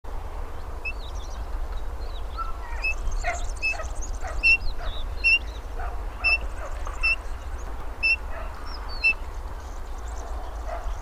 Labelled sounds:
Black-winged Kite (Elanus caeruleus)
- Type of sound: call, flight call
- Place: espartinas, sevilla, andalucía, Spain
- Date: 2017-01-07